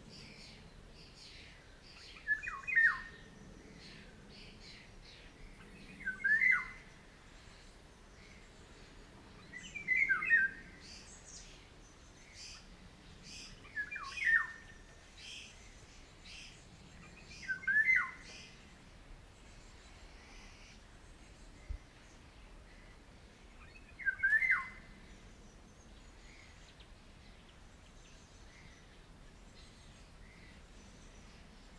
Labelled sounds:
Eurasian Golden Oriole (Oriolus oriolus)
- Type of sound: song